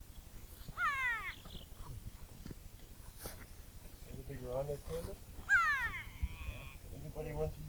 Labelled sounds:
Grey Go-away-bird (Crinifer concolor)
- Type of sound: call, speaking
- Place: Pilanesburg Reserve, South Africa
- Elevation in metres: 1100
- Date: 2014-04-05 09:00